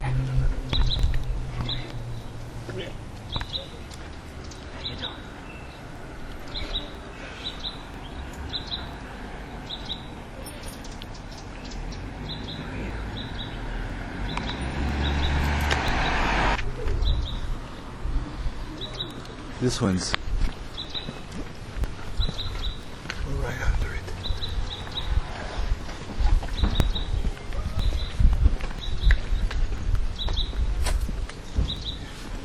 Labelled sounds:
Palestine Sunbird (Cinnyris osea)
- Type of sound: call
- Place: Herzliya Pituach, Israel
- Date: 2011-04-23 20:30
- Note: These birds were perched on a power line. There are two distinct calls: a loud, two-noted "peep-peep" and a short chattering sound. Small group. Not seen well. IDed by Yoav Perlmann